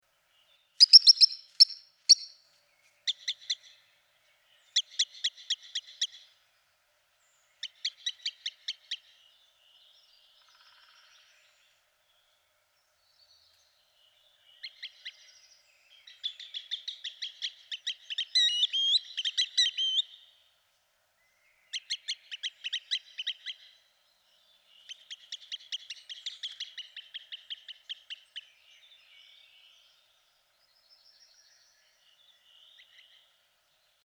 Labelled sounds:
Green Sandpiper (Tringa ochropus)
- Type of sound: alarm call, call, duet, flight call, song
- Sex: female, male
- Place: Gåcksäter, Hudiksvall County, Gävleborgs län, Sweden
- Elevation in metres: 70
- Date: 2021-04-27 07:33
- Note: Telinga PRO + Zoom H1n